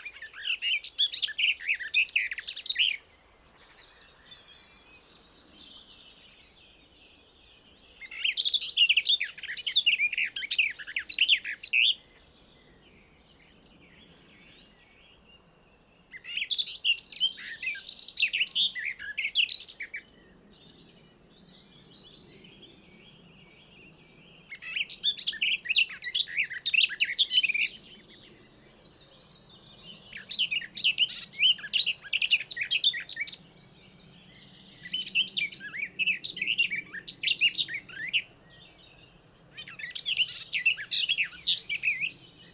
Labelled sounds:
Garden Warbler (Sylvia borin)
- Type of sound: song